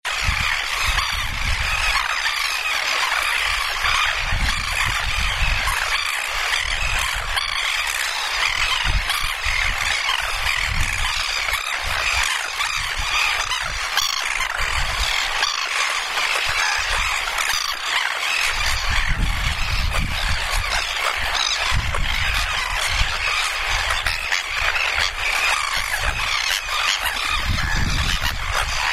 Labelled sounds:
Greater Crested Tern (Thalasseus bergii)
- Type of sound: call
- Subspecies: cristatus
- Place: JiushanIsland, Xiangshan, Ningbo Shi, Zhejiang Sheng, China
- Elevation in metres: 20
- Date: 2013-08-27 09:00
- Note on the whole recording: Recorded by left the recorder in big breeding colony